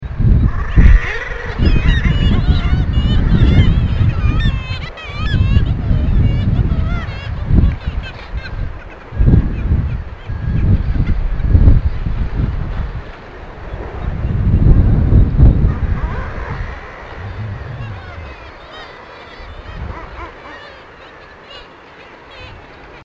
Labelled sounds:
Black-legged Kittiwake (Rissa tridactyla)
- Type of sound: call
- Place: Moyle, Northern Ireland, United Kingdom
- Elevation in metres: 0
- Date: 2019-05-27 15:00
- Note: Calls from a bird colony on sea cliffs. Black-legged Kittiwake, Northern Fulmar, Razorbill and Common Murre were present. I think this call is Black-legged Kittiwakes